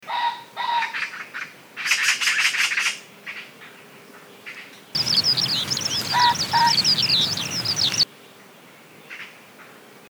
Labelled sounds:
Common Pheasant (Phasianus colchicus)
- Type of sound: call
- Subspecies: kiangsuensis
- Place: Fujin Hei Yupao National Wetlands Park, Heilongjiang, China
- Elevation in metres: 60
- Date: 2012-07-03 17:30